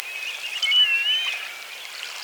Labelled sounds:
Grey Plover (Pluvialis squatarola)
- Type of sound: call
- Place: Nordfriesland (near Tönning), Schleswig-Holstein, Germany
- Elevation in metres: 0
- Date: 2023-08-24 18:00